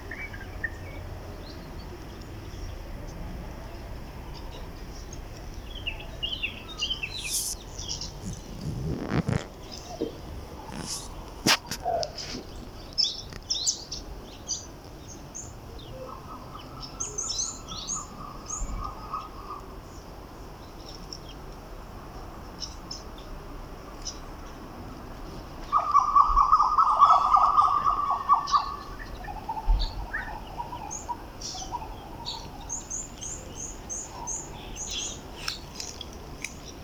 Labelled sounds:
Western Plantain-eater (Crinifer piscator)